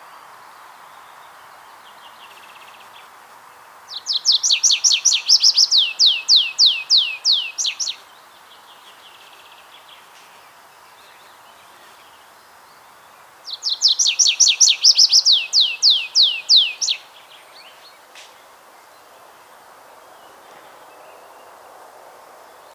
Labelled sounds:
Tree Pipit (Anthus trivialis)
- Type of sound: song